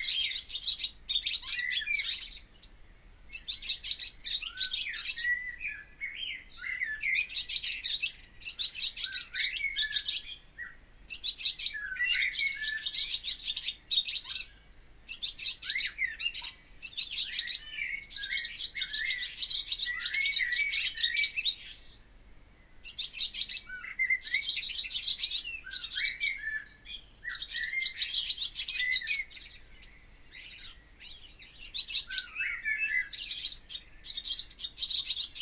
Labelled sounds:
Barn Swallow (Hirundo rustica)
- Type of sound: song